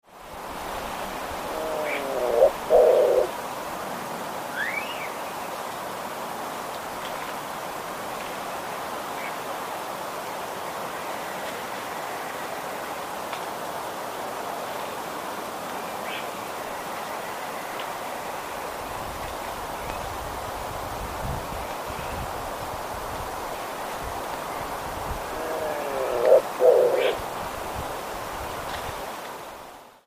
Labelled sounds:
Common Wood Pigeon (Columba palumbus)
- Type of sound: call, song, made during song
- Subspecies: palumbus
- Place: Forest Gate, Stratford, London, United Kingdom
- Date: 2009-03-08 11:00